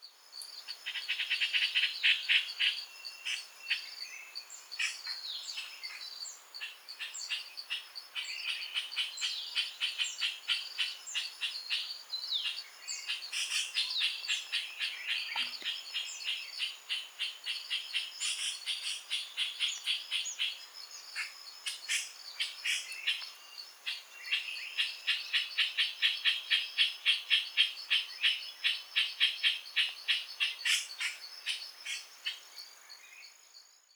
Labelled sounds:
Puff-throated Bulbul (Alophoixus pallidus)
- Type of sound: call
- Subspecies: henrici
- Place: Phahom slope forest, Vientiane Province, Laos
- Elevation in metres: 800
- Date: 2023-04-17 07:30